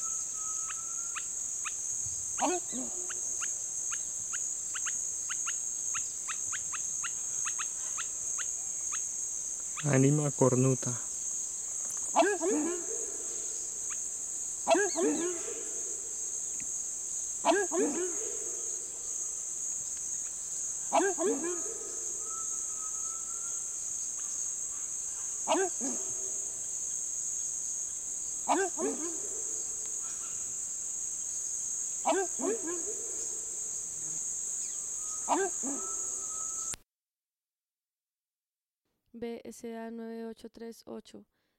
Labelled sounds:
Horned Screamer (Anhima cornuta)
- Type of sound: song